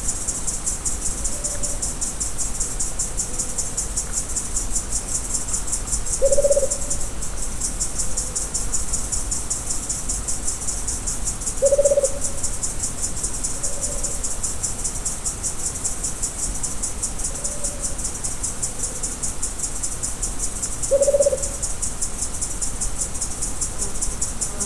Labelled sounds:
Rufous-capped Motmot (Baryphthengus ruficapillus)